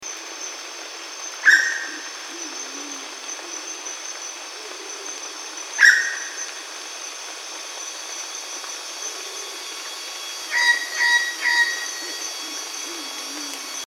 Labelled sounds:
Seram Friarbird (Philemon subcorniculatus)
- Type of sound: call
- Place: Seram: Trans-Seram Highway, below pass towards north coast, Indonesia
- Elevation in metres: 1000
- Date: 2012-08-23 15:30